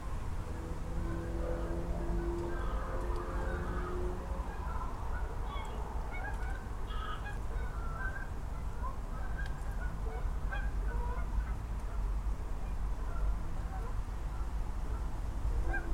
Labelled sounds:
Canada Goose (Branta canadensis)
- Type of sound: nocturnal flight call
- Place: Jarrow, County Durham, Great Britain, United Kingdom
- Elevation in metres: 30
- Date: 2020-10-12 20:04